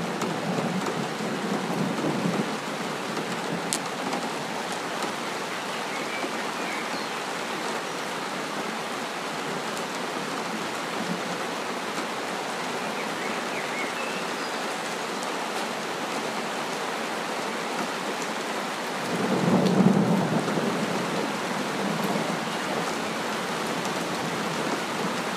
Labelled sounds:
Common Blackbird (Turdus merula)
- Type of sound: song